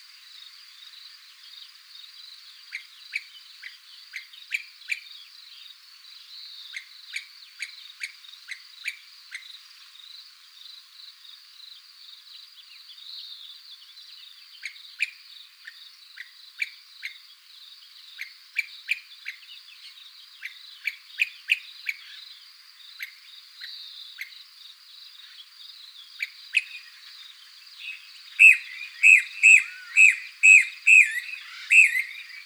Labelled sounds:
Brown-crested Flycatcher (Myiarchus tyrannulus)